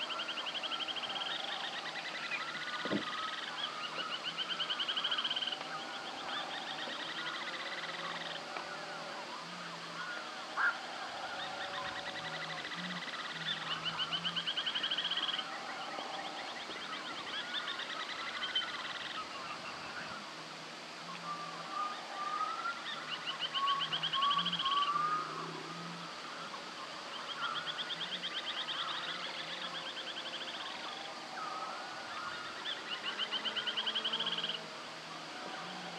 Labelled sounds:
Cinereous-breasted Spinetail (Synallaxis hypospodia)